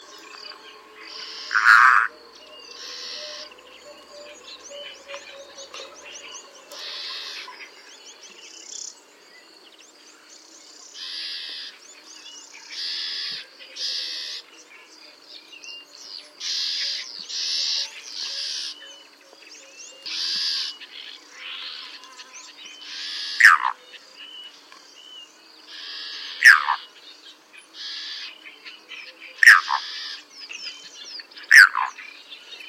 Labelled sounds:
Slate-colored Boubou (Laniarius funebris)
- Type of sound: song
- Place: Near Tungamalenga, Iringa, Iringa Region, Tanzania
- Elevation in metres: 950
- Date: 2019-01-01 09:00